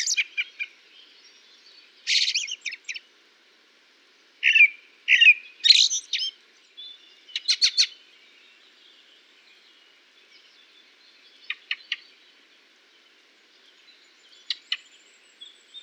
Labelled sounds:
Ring Ouzel (Turdus torquatus)